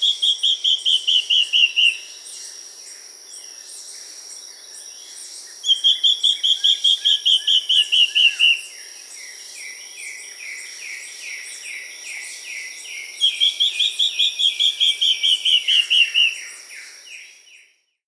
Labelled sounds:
Black-faced Antbird (Myrmoborus myotherinus)
- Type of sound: song